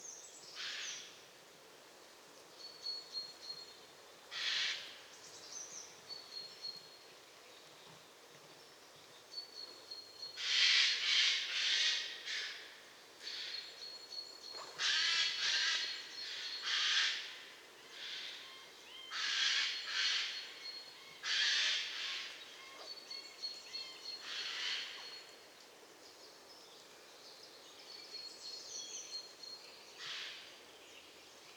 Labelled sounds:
Eurasian Jay (Garrulus glandarius)
- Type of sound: call
- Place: Rambouillet, Yvelines, Île-de-France, France
- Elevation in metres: 170
- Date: 2020-03-07 07:00